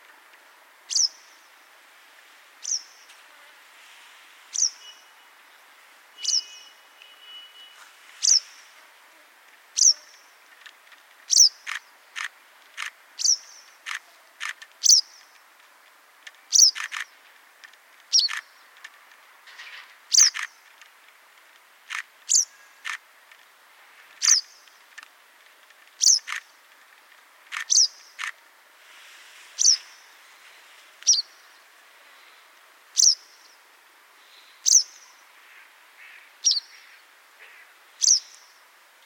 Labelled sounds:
Western Yellow Wagtail (Motacilla flava)
- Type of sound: call